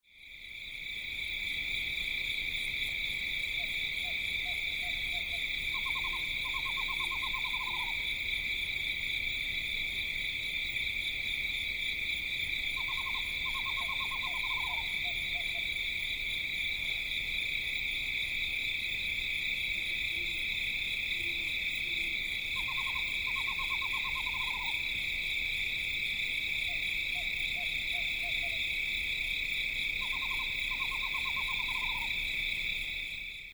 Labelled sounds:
Western Screech Owl (Megascops kennicottii)
- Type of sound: call
- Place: Texas (near Fort Davis), Jeff Davis County, Texas, United States
- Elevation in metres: 2200
- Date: 2018-08-01 23:00
- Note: Are the two closer owls Western Screech-Owls with a distant Great Horned owl at about 20 seconds? Thanks!